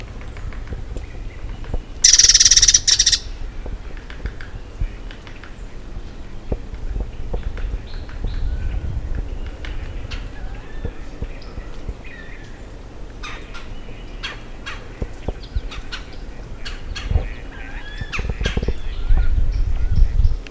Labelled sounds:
Winter Wren (Troglodytes hiemalis)
- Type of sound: call
- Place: Eufaula, Barbour County, Alabama, United States
- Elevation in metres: 60
- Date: 2015-11-23 09:00